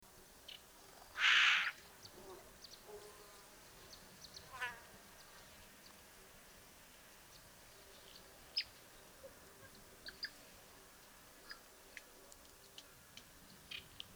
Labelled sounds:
Eurasian Hoopoe (Upupa epops)
- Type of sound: call
- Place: Bilen Lodge, Ethiopia
- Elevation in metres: 800
- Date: 2014-12-22 16:00
- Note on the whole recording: very quiet calls given from a bird perched in a tall bush in a fairly open, grazed plain